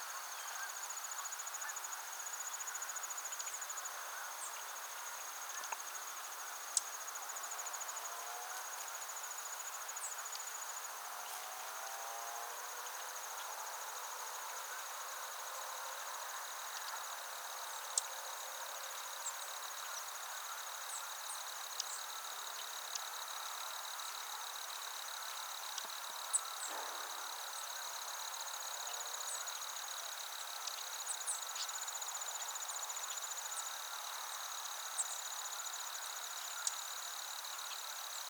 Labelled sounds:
LeConte's Sparrow (Ammospiza leconteii)
- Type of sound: call